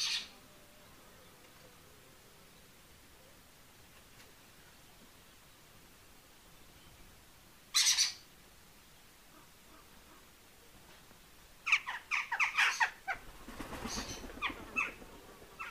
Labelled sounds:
Lesser Kestrel (Falco naumanni)